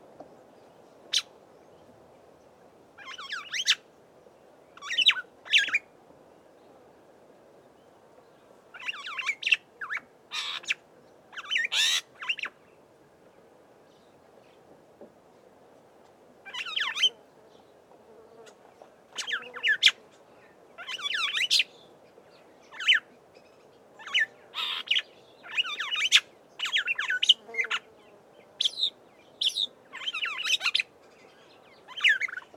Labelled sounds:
Cape Starling (Lamprotornis nitens)
- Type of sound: song
- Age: adult
- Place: Sunday's River Valley Local Municipality (near Nanaga), Western District, Eastern Cape, South Africa
- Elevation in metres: 180
- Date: 2021-03-20 14:00
- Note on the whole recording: Bird seen singing from the top of a bush on the roadside in late summer